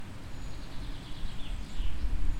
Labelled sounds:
Common Chaffinch (Fringilla coelebs)
- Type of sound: song
- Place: Val d'Aran, Lleida, Catalunya, Spain
- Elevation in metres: 950
- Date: 2019-08-02 17:30